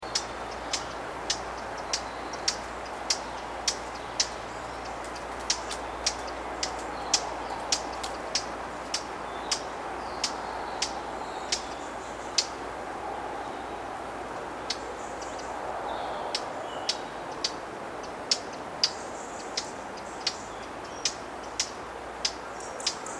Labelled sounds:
Eurasian Blackcap (Sylvia atricapilla)
- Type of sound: alarm call, call
- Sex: male
- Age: adult
- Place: Sisalde, Ames, A Coruña, Galicia, Spain
- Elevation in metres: 30
- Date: 2021-12-10 15:30
- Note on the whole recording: Series of tek calls from a male perched in a bay laurel